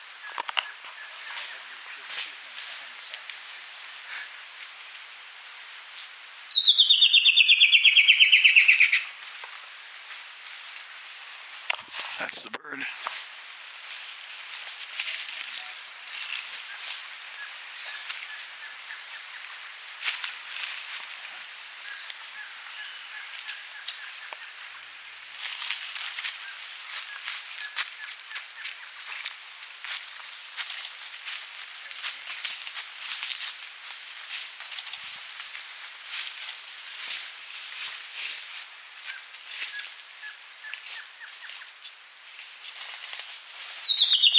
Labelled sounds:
White-bellied Antbird (Myrmeciza longipes)
- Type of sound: song
- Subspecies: griseipectus
- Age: adult
- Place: Upper Takutu-Upper Essequibo, Guyana
- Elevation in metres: 90
- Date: 2020-01-27 09:30
- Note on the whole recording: Five calls from single individual, perched about a meter above ground in bushes, and moving about 10 meters once during this recording. Calls were about 30 to 45 seconds apart, as found in this recording. Recording location is about 1.3 km. on trail west of main lodge